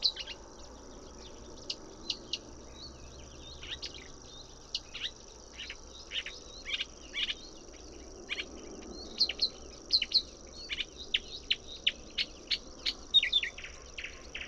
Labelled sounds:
Marsh Warbler (Acrocephalus palustris)